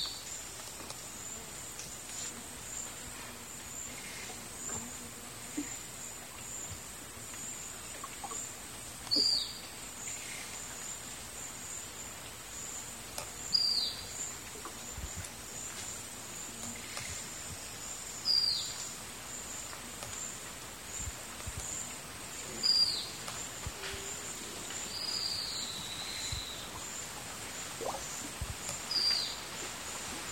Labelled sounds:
Amazonian Scrub Flycatcher (Sublegatus obscurior)
- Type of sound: call